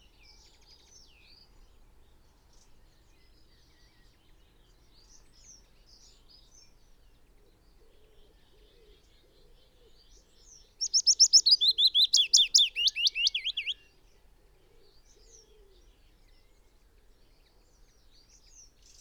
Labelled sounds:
Willow Warbler (Phylloscopus trochilus)
- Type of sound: song